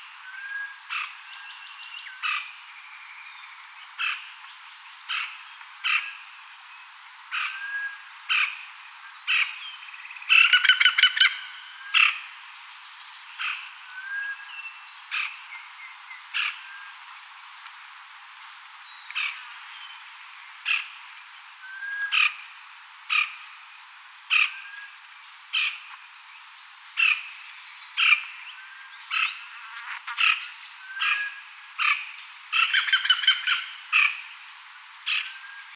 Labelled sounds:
Plain Chachalaca (Ortalis vetula)
- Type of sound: song